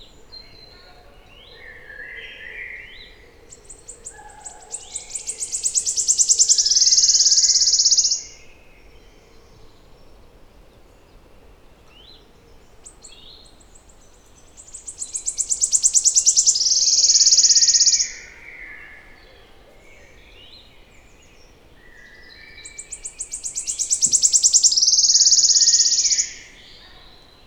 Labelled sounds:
Wood Warbler (Phylloscopus sibilatrix)
- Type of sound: song